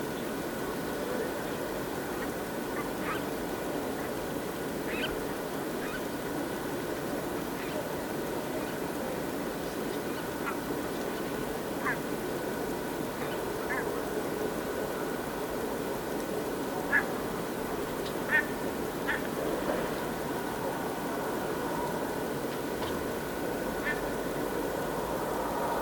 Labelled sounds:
Common Snipe (Gallinago gallinago)
- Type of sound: flight call
- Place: Uppsala, Uppsala, Uppsala län, Sweden
- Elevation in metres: 30
- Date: 2022-04-17 23:01